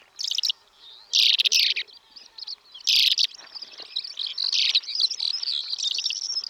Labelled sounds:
Mediterranean Short-toed Lark (Alaudala rufescens)
- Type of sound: call
- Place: Campo de Belchite (near Codo), Zaragoza, Aragon, Spain
- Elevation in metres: 260
- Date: 2022-05-18 06:00